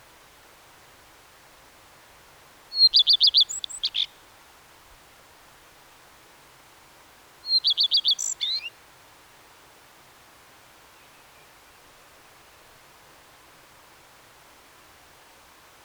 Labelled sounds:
Common Redstart (Phoenicurus phoenicurus)
- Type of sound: song